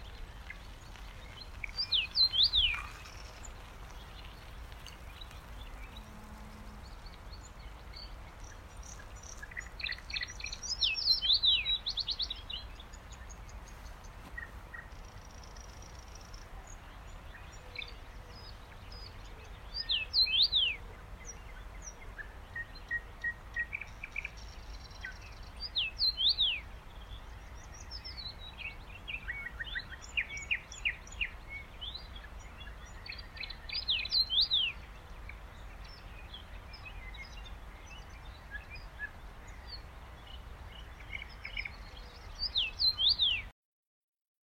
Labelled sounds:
Common Rosefinch (Carpodacus erythrinus)
- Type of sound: song